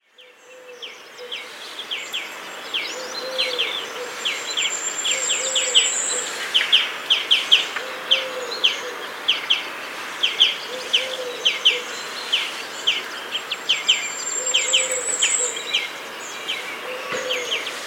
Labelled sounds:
European Greenfinch (Chloris chloris)
- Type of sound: begging call, call
- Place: Avesa, Verona, Veneto, Italy
- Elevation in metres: 100
- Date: 2019-06-13 07:00